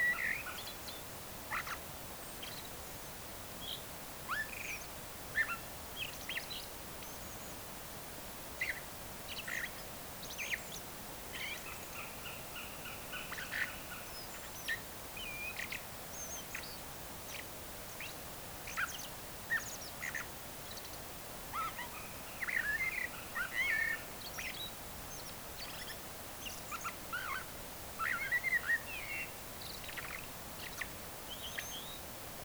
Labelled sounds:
Common Blackbird (Turdus merula)